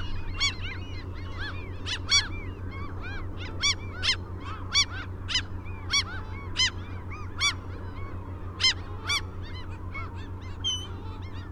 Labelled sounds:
Common Gull (Larus canus)